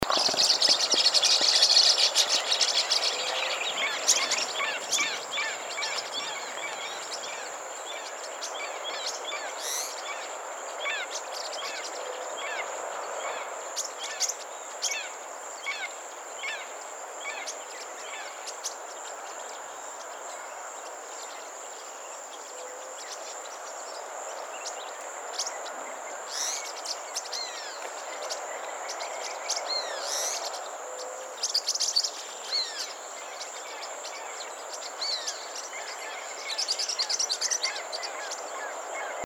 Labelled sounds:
Green-rumped Parrotlet (Forpus passerinus)
- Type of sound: call
- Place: Weg naar zee, Suriname
- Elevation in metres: 1
- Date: 2011-03-11 09:15
- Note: Calls from several birds that flew into dense scrub along tidal creek